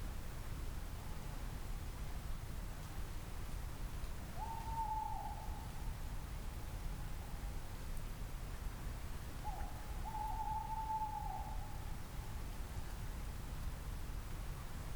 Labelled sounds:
Tawny Owl (Strix aluco)
- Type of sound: song